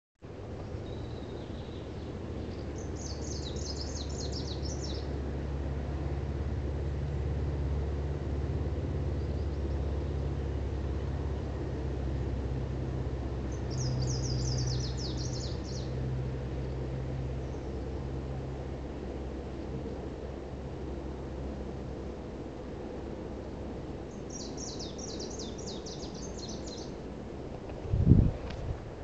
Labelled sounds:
Greenish Warbler (Phylloscopus trochiloides)
- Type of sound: song
- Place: Götene Municipality, Västra Götalands län, Sweden
- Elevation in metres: 60
- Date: 2018-07-01 10:00